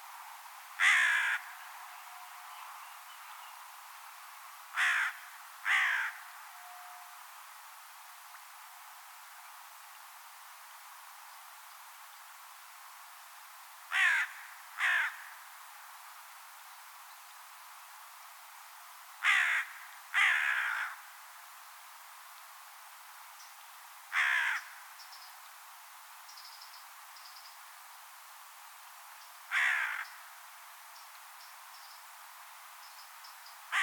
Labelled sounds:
Carrion Crow (Corvus corone)
- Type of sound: call